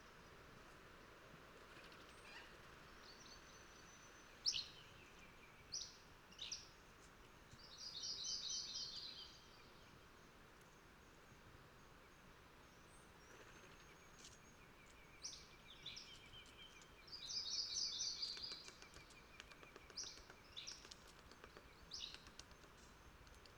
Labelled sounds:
Red-breasted Sapsucker (Sphyrapicus ruber)
- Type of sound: call